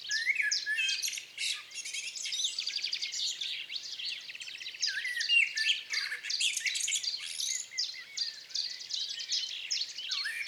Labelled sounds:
Common Blackbird (Turdus merula)
- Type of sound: song